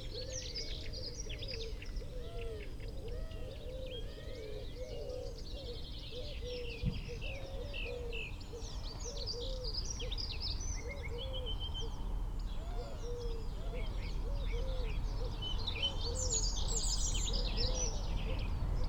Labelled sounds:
European Robin (Erithacus rubecula)
- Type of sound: song